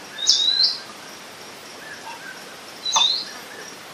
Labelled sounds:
Forest Elaenia (Myiopagis gaimardii)
- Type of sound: song
- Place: Jataí, State of Goiás, Brazil
- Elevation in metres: 600
- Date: 2019-01-22 15:55